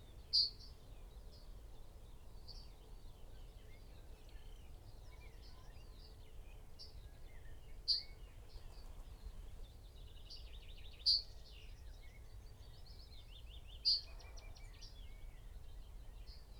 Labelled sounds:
Willow Warbler (Phylloscopus trochilus)
- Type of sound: song